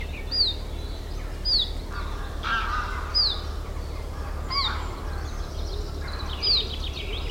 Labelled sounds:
Common Chiffchaff (Phylloscopus collybita)
- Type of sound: call
- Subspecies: collybita
- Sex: female
- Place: Wassenaar, Wassenaar, South Holland, Netherlands
- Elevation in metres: 10
- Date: 2021-05-17 11:30
- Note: Common Chiffchaff calling like Iberian Chiffchaff. Bird was catched and ringed. DNA taken from de bird proved it to be a Common Chiffchaff and not an Iberian or hybrid